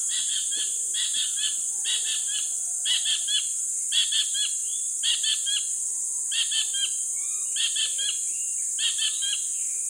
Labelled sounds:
Collared Kingfisher (Todiramphus chloris)
- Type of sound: call
- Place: Romblon, Romblon, MIMAROPA, Philippines
- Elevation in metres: 40
- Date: 2017-06-04 10:30